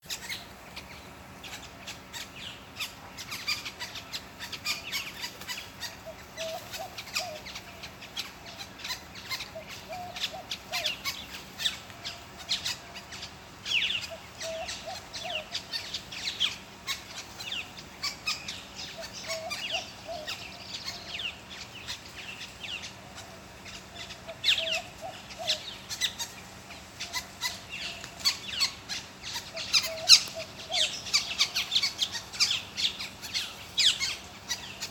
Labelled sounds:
Australasian Figbird (Sphecotheres vieilloti)
- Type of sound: song
- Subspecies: ashbyi
- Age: adult
- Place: Charles Darwin University, Darwin Municipality, Northern Territory, Australia
- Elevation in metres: 10
- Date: 2021-06-12 07:42
- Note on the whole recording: vocalisations of flock feeding in a Weeping Fig (Ficus benjamina); calls given mostly from a few garrulous individuals of the flock, others silent